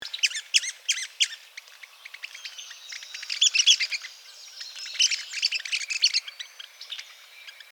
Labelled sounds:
Red-cockaded Woodpecker (Leuconotopicus borealis)
- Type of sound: call
- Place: Buffalo Creek, Ouachita NF, Scott Co., Arkansas, United States
- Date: 2009-04-28 08:30
- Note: 'wicka' calls followed by agitated calls